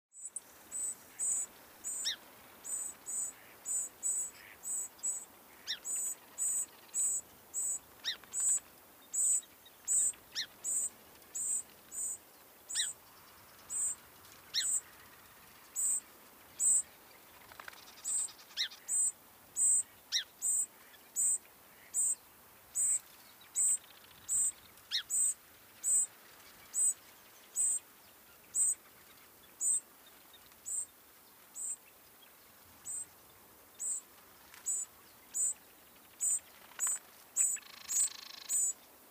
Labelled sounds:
Song Sparrow (Melospiza melodia)
- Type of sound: begging call, call
- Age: juvenile
- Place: west end of Pound Road, Niland, Imperial County, California, United States
- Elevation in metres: -70
- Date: 2015-04-27 16:51
- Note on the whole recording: persistent juvenile calls with some adult calls, hidden in vegetation on edge of marsh